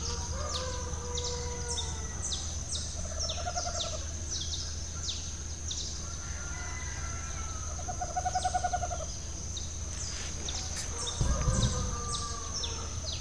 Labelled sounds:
Tropical Screech Owl (Megascops choliba)
- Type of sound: song